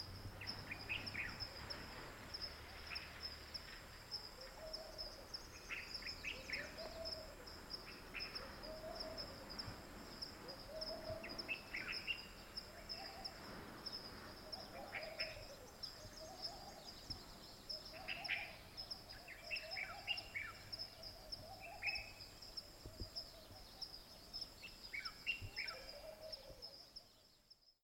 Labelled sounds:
White-spectacled Bulbul (Pycnonotus xanthopygos)
- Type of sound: call